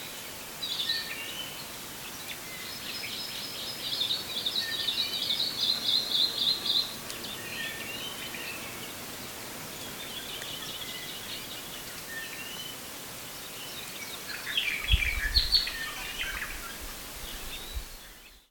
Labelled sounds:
Hawaii Akepa (Loxops coccineus)